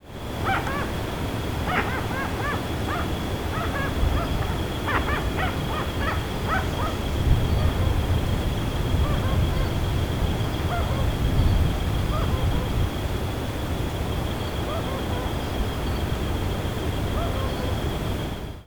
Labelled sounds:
Dusky-legged Guan (Penelope obscura)
- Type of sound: call
- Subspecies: bronzina
- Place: Serra dos Cocais, Valinhos, São Paulo, Brazil
- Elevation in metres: 800
- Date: 2020-06-17 06:30